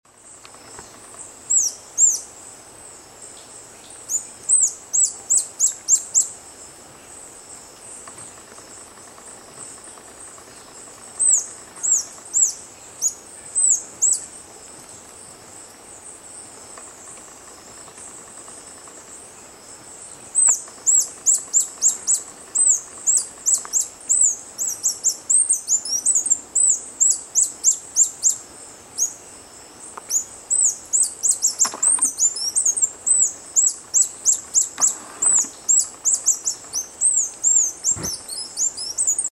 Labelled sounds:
Reddish Hermit (Phaethornis ruber)
- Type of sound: song
- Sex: male
- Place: Ubatuba. Rancho Pica Pau, Brazil
- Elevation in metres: 20
- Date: 2010-07-23 07:30